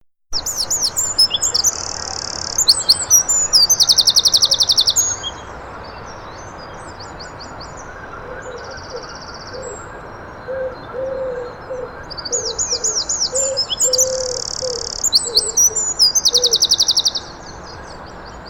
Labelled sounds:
Eurasian Wren (Troglodytes troglodytes)
- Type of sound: song
- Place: Norwich, Norfolk, England, United Kingdom
- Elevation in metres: 10
- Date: 2017-04-04 07:30